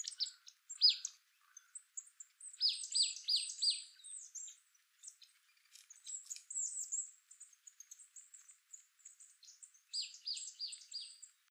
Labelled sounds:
Marsh Tit (Poecile palustris)
- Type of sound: call, song
- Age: adult
- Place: Dahme-Spreewald (near Heidesee), Brandenburg, Germany
- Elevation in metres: 40
- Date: 2024-01-21 09:23